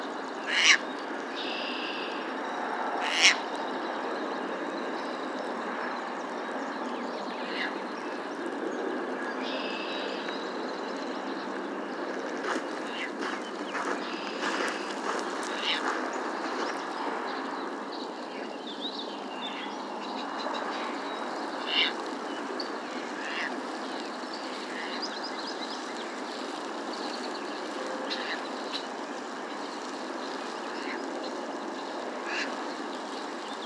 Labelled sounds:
Caspian Tern (Hydroprogne caspia)
- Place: West Bush Lake Park (near Minneapolis), Hennepin County, Minnesota, United States
- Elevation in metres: 260
- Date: 2023-06-25 07:00